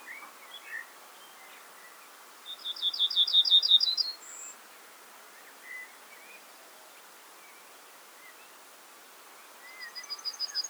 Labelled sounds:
Yellowhammer (Emberiza citrinella)
- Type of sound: song